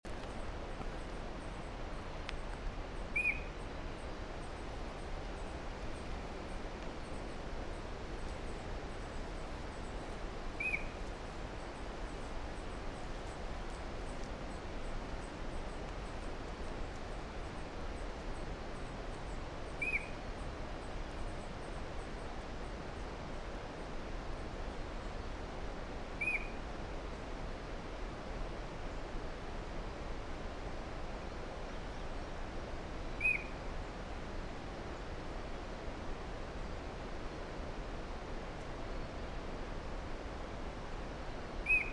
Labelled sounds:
Oxapampa Antpitta (Grallaria centralis)
- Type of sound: call
- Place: Satipo, Satipo, Junín, Peru
- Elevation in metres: 1100
- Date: 2016-08-03 11:30